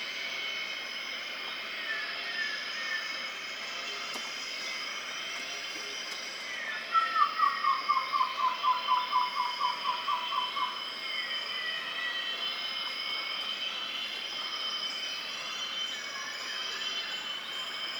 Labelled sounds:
Diard's Trogon (Harpactes diardii)
- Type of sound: song